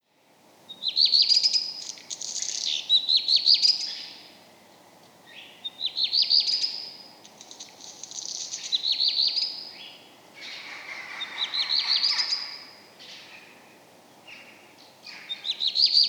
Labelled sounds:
Black Redstart (Phoenicurus ochruros)
- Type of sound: song
- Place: Cordes-sur-Ciel, Tarn, Occitanie, France
- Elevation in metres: 280
- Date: 2021-03-25 06:40
- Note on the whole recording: High-pass filtered (1000Hz, 6dB). d100 + pro mini parabolic